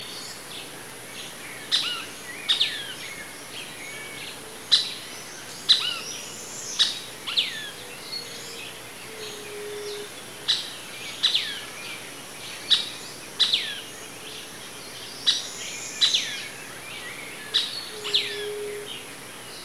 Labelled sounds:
Streaked Flycatcher (Myiodynastes maculatus)
- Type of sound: call, song
- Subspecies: insolens
- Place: Rancho Cielito, Tamaulipas, Mexico
- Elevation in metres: 100
- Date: 2000-06-03 17:00
- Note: ID certainty 100%. (Archiv. tape 102 side B track 42 seq. B)